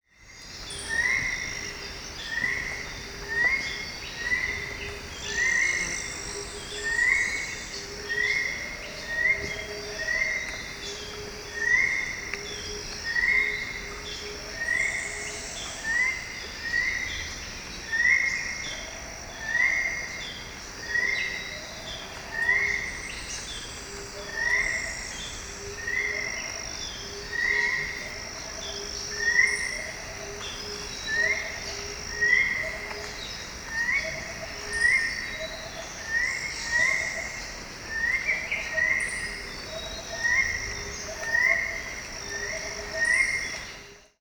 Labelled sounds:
Dark-throated Oriole (Oriolus xanthonotus)
- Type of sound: call
- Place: Mountain Lodge, Tawau Hills, Sabah, Borneo, Malaysia
- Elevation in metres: 700
- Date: 2019-09-07 13:00